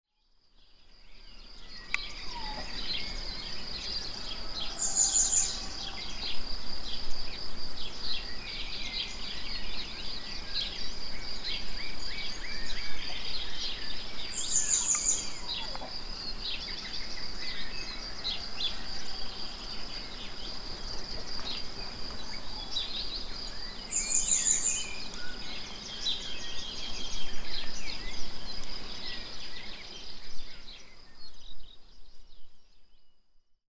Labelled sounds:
Grey Wagtail (Motacilla cinerea)
- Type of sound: song
- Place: Le Vigan, Gard, Occitanie, France
- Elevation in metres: 280
- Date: 2017-05-23 12:00